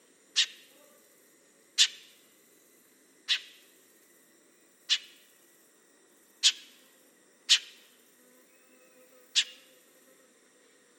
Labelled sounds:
Oriental Dollarbird (Eurystomus orientalis)
- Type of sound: call
- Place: Morong (near Subic Bay Freeport Zone), Bataan, Central Luzon, Philippines
- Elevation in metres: 120
- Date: 2017-06-07 11:00